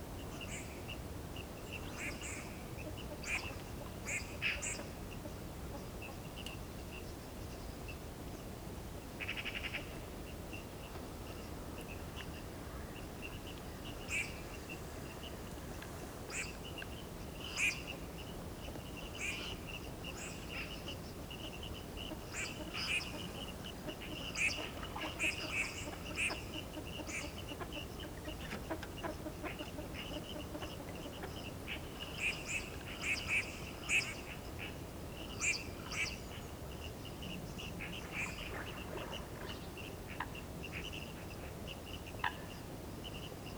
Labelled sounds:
Red-crested Pochard (Netta rufina)
- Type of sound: call